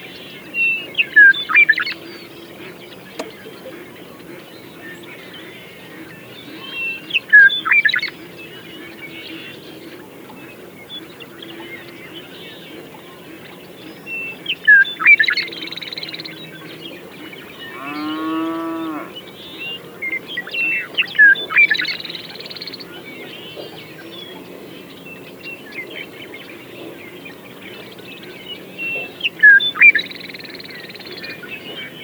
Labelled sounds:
Western Meadowlark (Sturnella neglecta)
- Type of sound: duet, song
- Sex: male
- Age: adult
- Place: Monteuma Wetlands, Solano County, California, United States
- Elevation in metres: 0
- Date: 2024-03-28 07:52
- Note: note duet in last song with female's trill starting right near the end of the male's song, which I find is typical of this duet